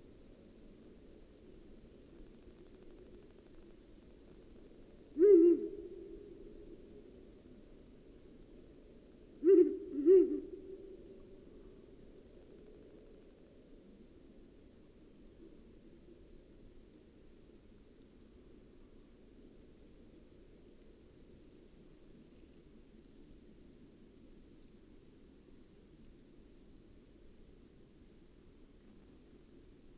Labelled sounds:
Ural Owl (Strix uralensis)
- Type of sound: song